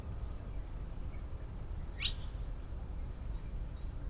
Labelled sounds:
Spotted Crake (Porzana porzana)
- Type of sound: nocturnal flight call
- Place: Moeskroen, Henegouwen, Waals Gewest, Belgium
- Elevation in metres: 30
- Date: 2022-03-16 02:50